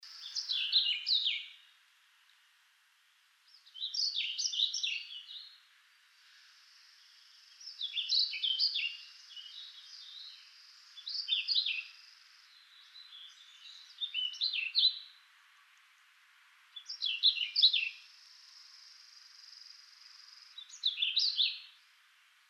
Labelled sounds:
Warbling Vireo (Vireo gilvus)
- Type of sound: song
- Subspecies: swainsoni
- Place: Cranberry Marsh, Valemount, Fraser-Fort George, British Columbia, Canada
- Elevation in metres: 800
- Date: 2014-06-27 07:45